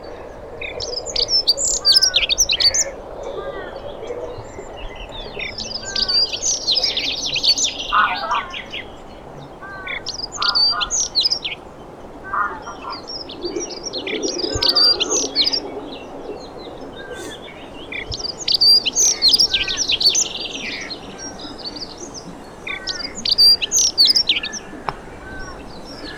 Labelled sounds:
Dunnock (Prunella modularis)
- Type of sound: song
- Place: Broadland, Norfolk, England, United Kingdom
- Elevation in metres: 0
- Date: 2017-04-17 07:30